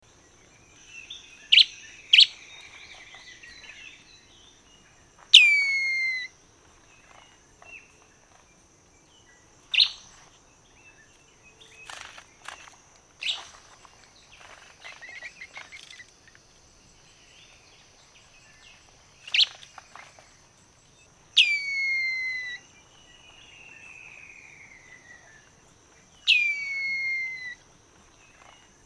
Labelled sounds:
Flammulated Flycatcher (Ramphotrigon flammulatum)
- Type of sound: call
- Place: Playa de Oro Road, Colima, Mexico
- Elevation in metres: 90
- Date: 2015-05-28 18:00
- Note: calls from the same bird as in XC255904, in response to playback